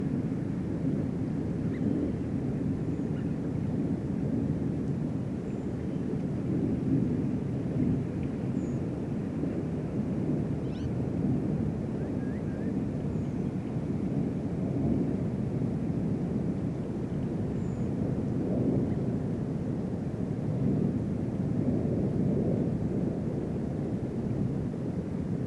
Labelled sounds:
Fieldfare (Turdus pilaris)
- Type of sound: nocturnal flight call
- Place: Barleycove, County Cork, Ireland
- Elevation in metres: 0
- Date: 2022-11-15 02:30